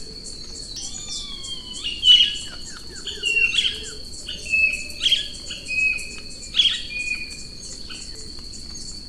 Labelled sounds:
White-throated Woodcreeper (Xiphocolaptes albicollis)
- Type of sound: song
- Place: Parque Estadual Lago Azul, Campo Mourão, Paraná, Brazil
- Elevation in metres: 650
- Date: 2023-02-23 09:00